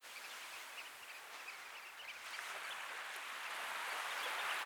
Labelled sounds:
Sanderling (Calidris alba)
- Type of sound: call
- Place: Nordfriesland (near List), Schleswig-Holstein, Germany
- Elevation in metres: 0
- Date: 2021-10-09 18:00